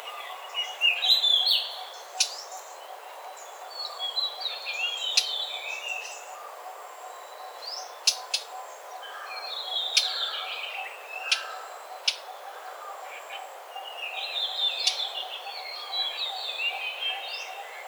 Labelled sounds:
Thick-billed Warbler (Arundinax aedon)
- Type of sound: call
- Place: Department of Public Relations, Bangkok, Thailand
- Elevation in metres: 0
- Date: 2024-03-23 08:02